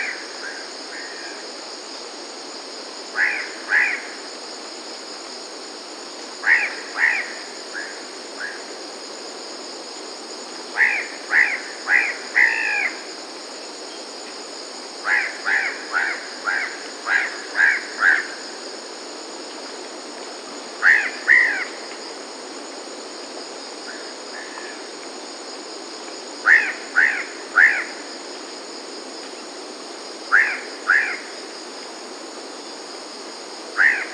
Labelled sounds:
Small Crow (Corvus samarensis)
- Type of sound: call